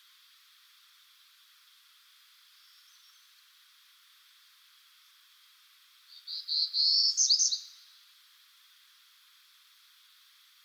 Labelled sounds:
Townsend's Warbler (Setophaga townsendi)
- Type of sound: song